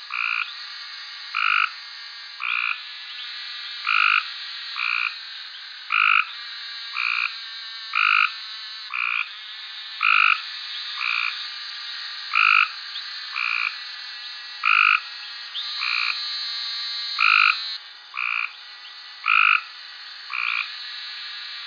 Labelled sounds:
Cope's Gray Treefrog (Dryophytes chrysoscelis)
- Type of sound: advertisement call
- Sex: male
- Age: adult
- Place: Pilgrim, Gonzales County, Texas, United States
- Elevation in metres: 70
- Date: 2013-07-18 21:55
- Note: Calling from a flooded roadside ditch with Gastrophryne olivacea